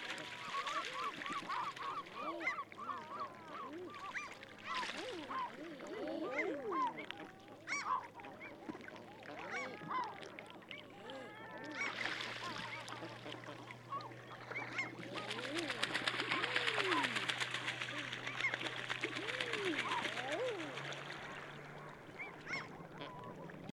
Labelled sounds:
Common Eider (Somateria mollissima)
- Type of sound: call